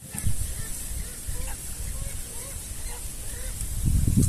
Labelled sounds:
Western Swamphen (Porphyrio porphyrio)
- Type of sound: call
- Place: El Violí - Delta del Ebre, Spain
- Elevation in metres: 0
- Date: 2023-03-11 18:00